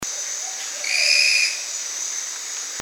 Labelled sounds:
Double-banded Pygmy Tyrant (Lophotriccus vitiosus)
- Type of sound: song
- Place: Manaus. INPA tower on ZF-2, Brazil
- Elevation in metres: 110
- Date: 2001-07-18 09:42